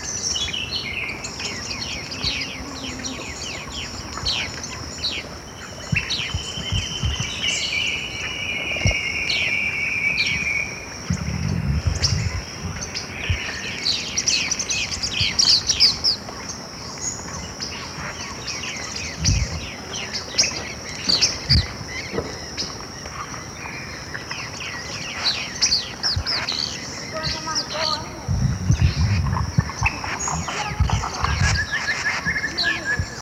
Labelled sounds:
Three-striped Flycatcher (Conopias trivirgatus)
- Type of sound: call